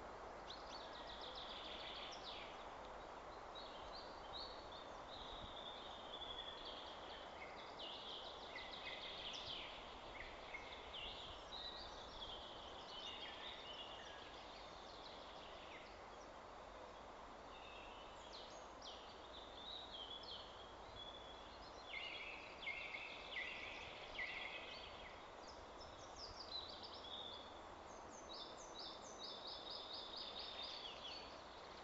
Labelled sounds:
Red-breasted Flycatcher (Ficedula parva)
- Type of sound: song